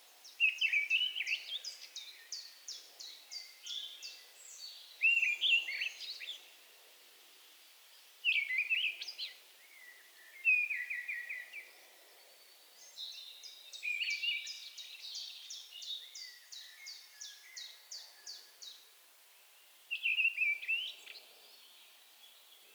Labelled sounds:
Mistle Thrush (Turdus viscivorus)
- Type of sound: song